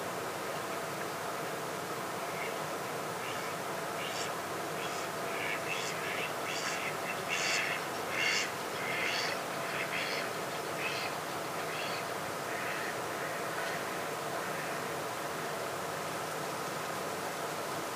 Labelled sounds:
Mallard (Anas platyrhynchos)
- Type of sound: nocturnal flight call
- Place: Montpellier, Hérault, Occitanie, France
- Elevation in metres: 40
- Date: 2024-01-20 05:28